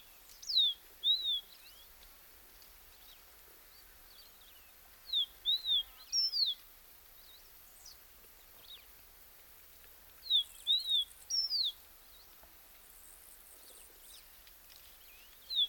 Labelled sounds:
Ibera Seedeater (Sporophila digiacomoi)
- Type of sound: song